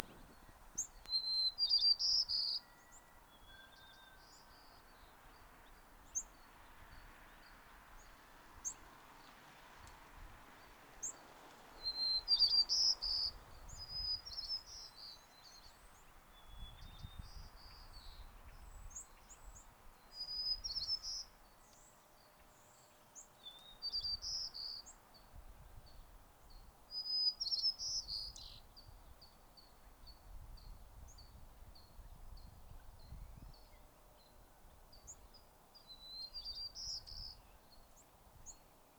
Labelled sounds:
White-crowned Sparrow (Zonotrichia leucophrys)
- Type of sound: call, subsong
- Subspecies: gambelii
- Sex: male
- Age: adult
- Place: Rio Vista Natural Resources Park, Tucson, Pima County, Arizona, United States
- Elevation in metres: 700
- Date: 2020-11-11 08:00
- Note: Normalized with light HP filtering. Singing from scrubby bosque, about eye-level. Light-lored, indicating gambelii ssp. Typical for this locale at this time of year